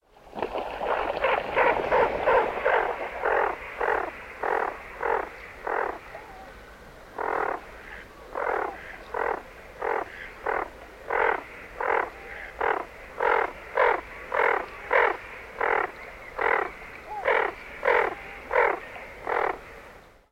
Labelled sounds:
Tufted Duck (Aythya fuligula)
- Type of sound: flight call
- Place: Hurppu, Virolahti, Finland
- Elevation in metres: 0
- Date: 2009-05-15 07:00